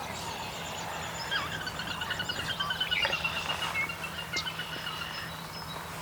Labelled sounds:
Sora (Porzana carolina)
- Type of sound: call
- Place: Battelle Darby Metro Park - Wetlands, United States
- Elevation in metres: 280
- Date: 2018-05-06 08:15
- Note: Natural vocalization from wet grassy field on windy morning